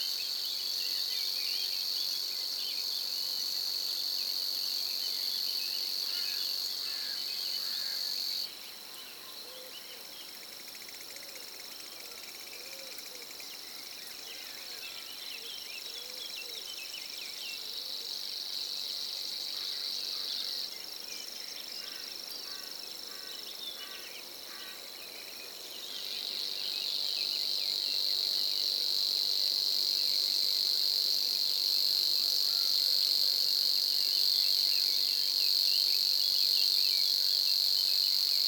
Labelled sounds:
Savi's Warbler (Locustella luscinioides)